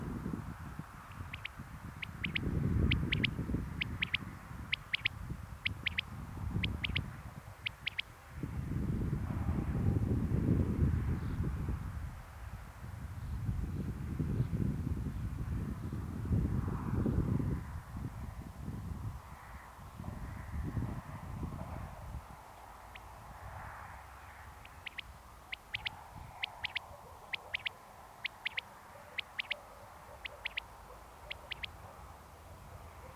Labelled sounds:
Common Quail (Coturnix coturnix)
- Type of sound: song
- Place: Gmina Osieczna (near Osieczna), leszczyński, Wielkopolskie, Poland
- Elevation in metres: 100
- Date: 2021-08-09 19:00
- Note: Farmland. Bird singing from the beetroot plantation. Windy. Recorder Zoom H5 + Sennheiser MKE600. No edit